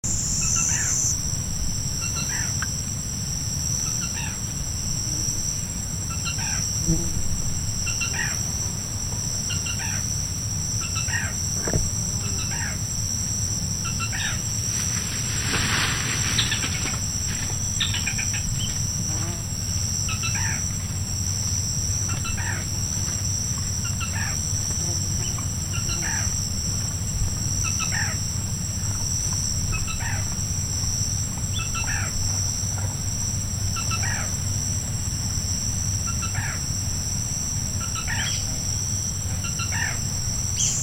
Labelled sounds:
Black Rail (Laterallus jamaicensis)
- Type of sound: song
- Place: Curralinho, Curralinho, Pará, Brazil
- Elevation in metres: 10
- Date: 2015-04-30 07:00
- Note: In a natural grassfield close to the city